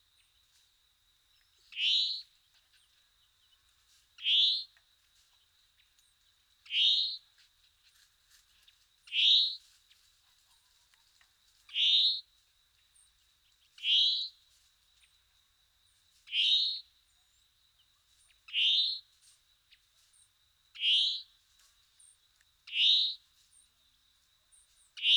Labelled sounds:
Spotted Towhee (Pipilo maculatus)
- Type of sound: call